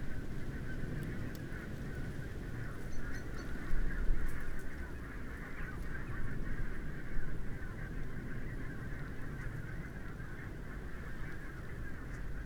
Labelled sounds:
Barnacle Goose (Branta leucopsis)